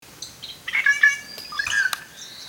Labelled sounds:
Rufous Treepie (Dendrocitta vagabunda)
- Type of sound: call, song
- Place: Sinhgad Payatha (near Aatekar Vasti), Pune, Maharashtra, India
- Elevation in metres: 700
- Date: 2014-01-15 14:21